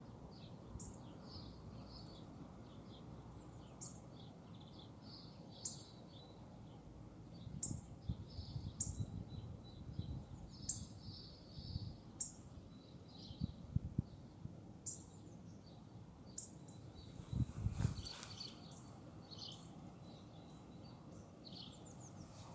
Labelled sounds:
Hawfinch (Coccothraustes coccothraustes)
- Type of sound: call
- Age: adult
- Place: Vasaparken, Stockholm (near Stockholm), Stockholm Municipality, Stockholms län, Sweden
- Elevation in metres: 30
- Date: 2022-05-08 07:30